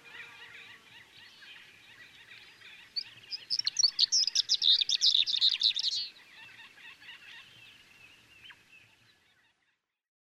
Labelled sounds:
Fawn-colored Lark (Calendulauda africanoides)
- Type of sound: song